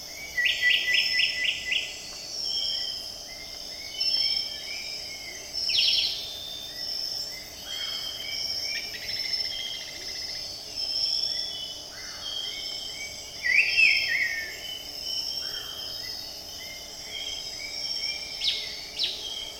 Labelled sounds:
Lawrence's Thrush (Turdus lawrencii)